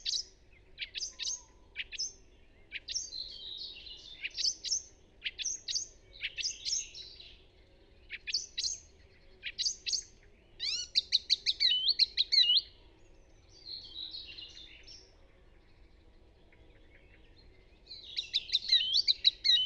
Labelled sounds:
Icterine Warbler (Hippolais icterina)